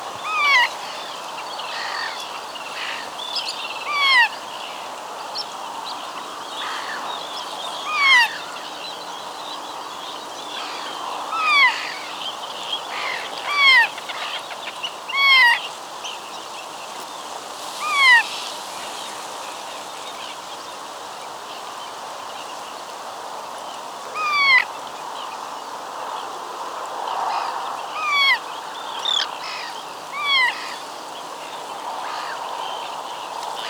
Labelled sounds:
Horned Grebe (Podiceps auritus)
- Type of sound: call
- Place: Northeastern Region, Iceland
- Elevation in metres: 40
- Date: 2018-07-27 06:00